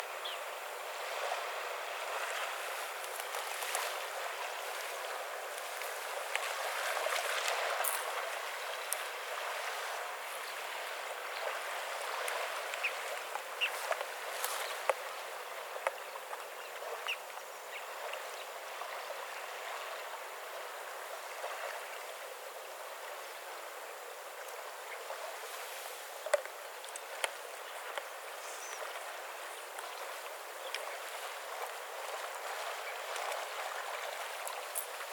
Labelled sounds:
Ruddy Turnstone (Arenaria interpres)
- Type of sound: call
- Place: Berkeley Township (near Lacey Township), Ocean County, New Jersey, United States
- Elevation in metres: 0
- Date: 2021-08-06 08:00